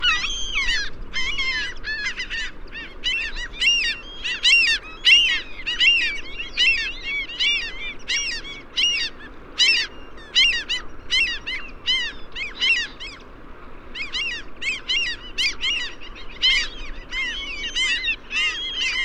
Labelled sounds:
Common Gull (Larus canus)
- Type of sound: call, flight call
- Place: Suffolk Coastal District, Suffolk, England, United Kingdom
- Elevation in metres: 0
- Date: 2010-05-06 05:13
- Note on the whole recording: Common gull calls ... RSPB Havergate Island ... not filtered ... parabolic